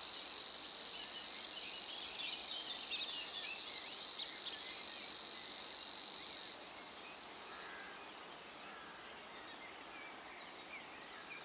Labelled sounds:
Savi's Warbler (Locustella luscinioides)